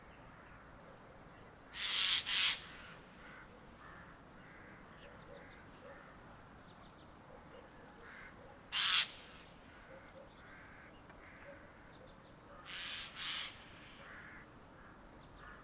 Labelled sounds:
Eurasian Jay (Garrulus glandarius)
- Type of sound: call
- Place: Leszno, Leszno, Wielkopolskie, Poland
- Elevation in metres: 100
- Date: 2021-10-31 07:41